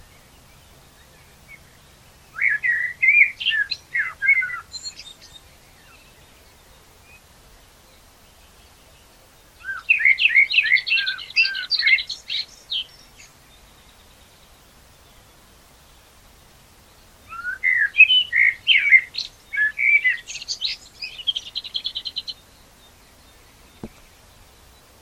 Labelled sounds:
Common Blackbird (Turdus merula)
- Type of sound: song